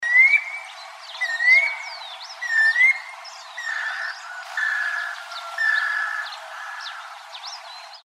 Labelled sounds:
Guira Cuckoo (Guira guira)
- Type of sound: song
- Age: adult
- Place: Samaipata, Bolivia
- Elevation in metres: 1700
- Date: 2020-10-02 07:30